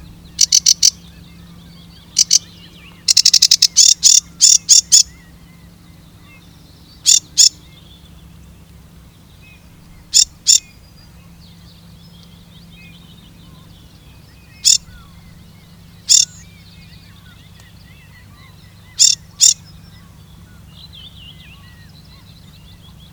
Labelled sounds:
Sedge Warbler (Acrocephalus schoenobaenus)